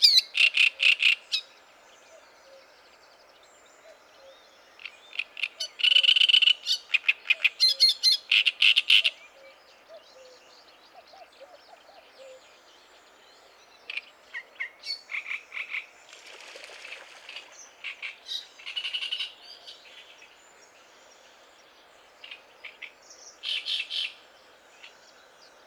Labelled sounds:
Great Reed Warbler (Acrocephalus arundinaceus)
- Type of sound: song